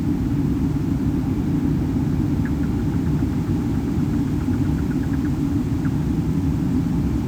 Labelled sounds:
Yellow-billed Cuckoo (Coccyzus americanus)
- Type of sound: nocturnal flight call
- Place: 3914 McKinley Street NW (Home 2022-Present), United States
- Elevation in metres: 100
- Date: 2023-05-16 00:03